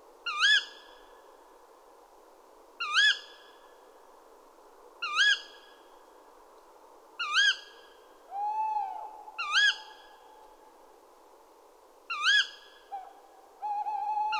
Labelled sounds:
Tawny Owl (Strix aluco)